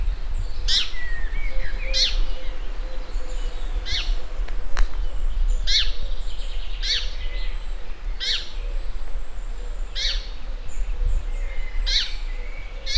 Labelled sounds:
House Sparrow (Passer domesticus)
- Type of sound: call
- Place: Beddgelert, Gwynedd, Wales, United Kingdom
- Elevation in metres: 50
- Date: 2023-05-25 06:33